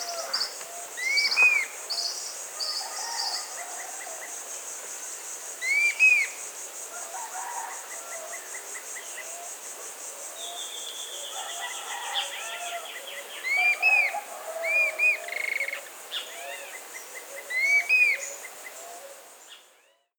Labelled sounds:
Yellow-crowned Tyrannulet (Tyrannulus elatus)
- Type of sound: song
- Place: Mana Dulce, Cundinamarca, Colombia
- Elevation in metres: 380
- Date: 2020-05-22 10:00